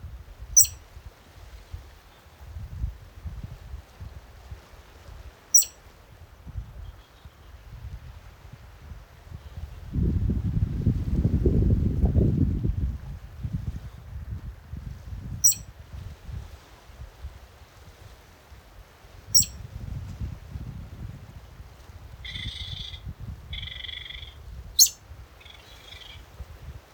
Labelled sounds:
Buff-banded Rail (Hypotaenidia philippensis)
- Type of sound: call
- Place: Coral Sea, Gladstone Regional, Queensland, Australia
- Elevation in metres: 10
- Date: 2023-11-06 05:30